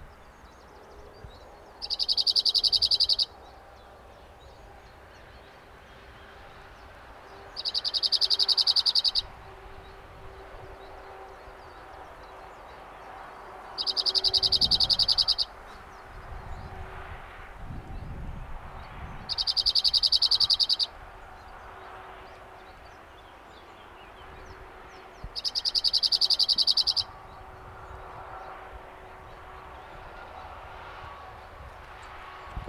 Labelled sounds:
Cirl Bunting (Emberiza cirlus)
- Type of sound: song